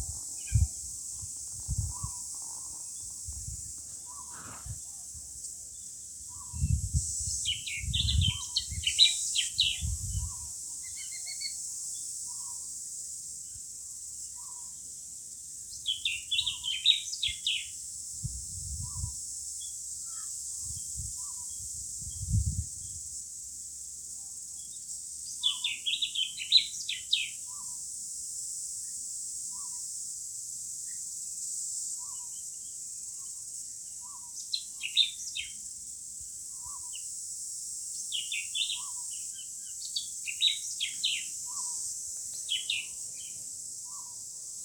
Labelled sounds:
Lemon-bellied Flyrobin (Microeca flavigaster)
- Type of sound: song